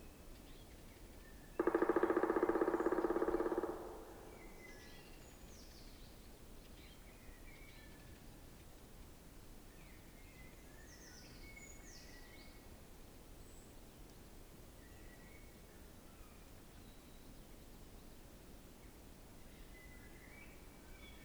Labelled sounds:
Black Woodpecker (Dryocopus martius)